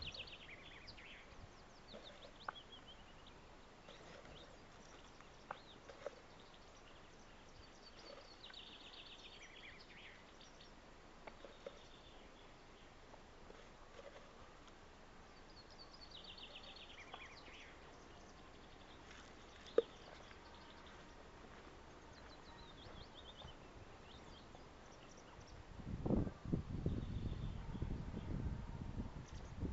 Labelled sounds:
White Wagtail (Motacilla alba)
- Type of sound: song